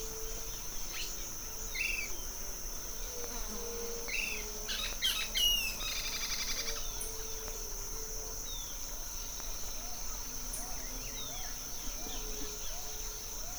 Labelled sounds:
Short-crested Flycatcher (Myiarchus ferox)